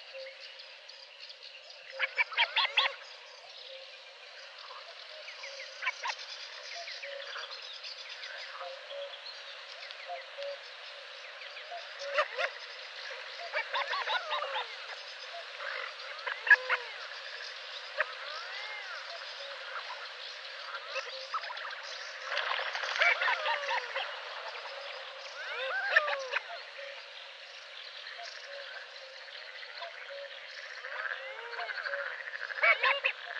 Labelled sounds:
Common Pochard (Aythya ferina)
- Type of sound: call